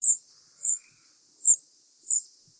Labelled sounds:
Olive-backed Pipit (Anthus hodgsoni)
- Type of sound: call
- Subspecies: hodgsoni
- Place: Doi Chiang Dao, Den Ya Kat substation, Thailand
- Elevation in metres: 1500
- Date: 2011-12-12 07:00